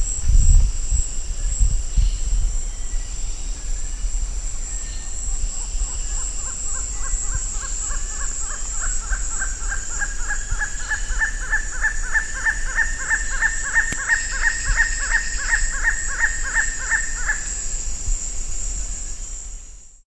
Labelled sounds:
Grey-headed Kite (Leptodon cayanensis)
- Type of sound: call?